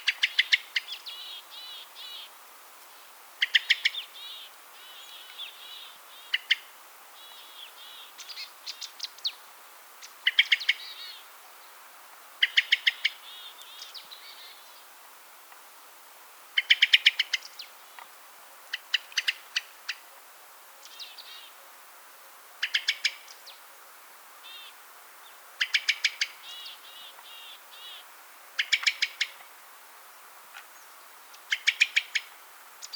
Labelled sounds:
Red-throated Thrush (Turdus ruficollis)
- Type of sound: call